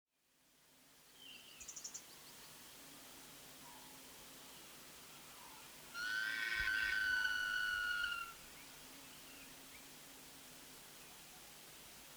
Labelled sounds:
White-shouldered Ibis (Pseudibis davisoni)
- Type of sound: call
- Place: Tmat Boey, Preah Vihear Province, Cambodia
- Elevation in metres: 100
- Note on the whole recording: Mating